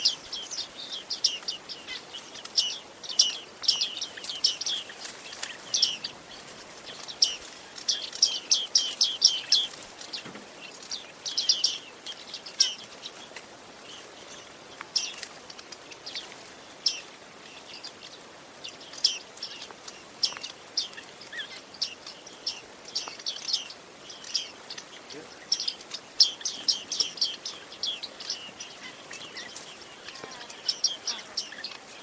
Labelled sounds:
Bearded Reedling (Panurus biarmicus)
- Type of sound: call
- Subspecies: russicus
- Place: steppes between Volga and Ural rivers, Kazakhstan
- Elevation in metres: 30
- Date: 2010-07-22
- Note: calls of a group of birds, incl. juv